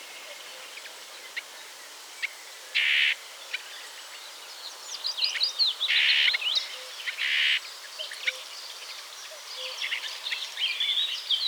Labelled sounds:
Common Whitethroat (Curruca communis)
- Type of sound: call
- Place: Moisson, Yvelines, Île-de-France, France
- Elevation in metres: 30
- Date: 2018-05-01 08:00